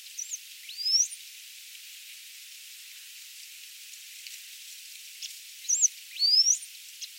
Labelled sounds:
Rufous-backed Inca Finch (Incaspiza personata)
- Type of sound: song
- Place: Provincia de Huaylas, Áncash, Peru
- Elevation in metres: 2800
- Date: 2015-06-13 16:30